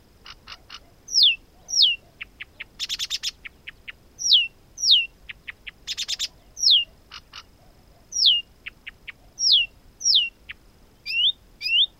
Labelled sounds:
Blyth's Reed Warbler (Acrocephalus dumetorum)
- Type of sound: song